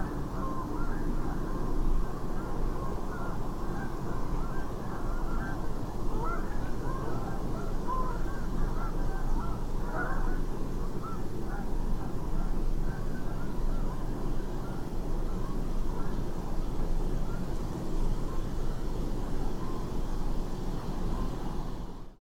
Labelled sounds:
Canada Goose (Branta canadensis)
- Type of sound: nocturnal flight call